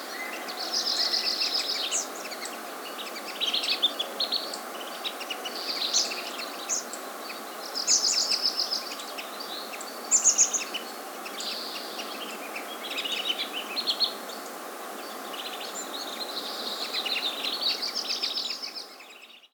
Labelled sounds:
Pygmy Nuthatch (Sitta pygmaea)